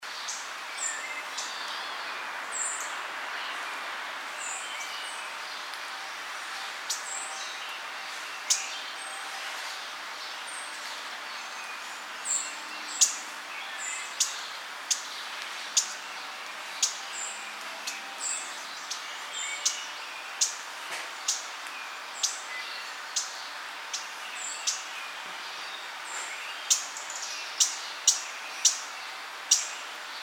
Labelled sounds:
Mourning Warbler (Geothlypis philadelphia)
- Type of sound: call
- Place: W Lancaster, Lancaster Co., Pennsylvania, United States
- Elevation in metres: 90
- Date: 2013-05-19 12:00